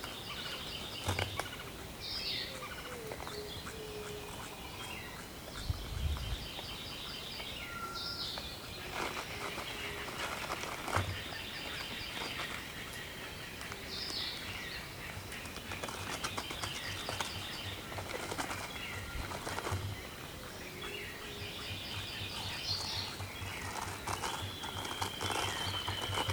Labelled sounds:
Ocellated Turkey (Meleagris ocellata)
- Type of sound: song